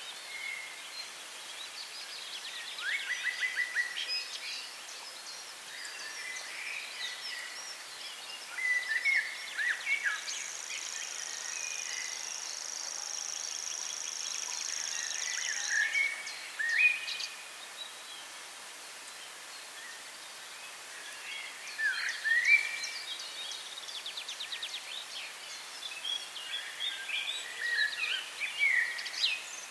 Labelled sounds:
Common Blackbird (Turdus merula)
- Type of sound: song